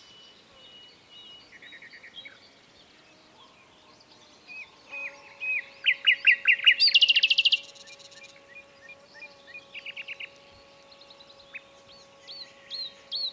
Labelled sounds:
Common Nightingale (Luscinia megarhynchos)
- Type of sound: song